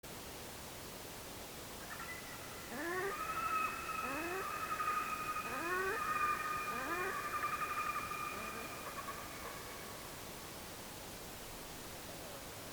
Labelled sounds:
Red-necked Grebe (Podiceps grisegena)
- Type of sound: duet
- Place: Momskiy Natsional'nyy Ulus, Sakha Republic, Russian Federation
- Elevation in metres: 500
- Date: 2021-06-12 23:00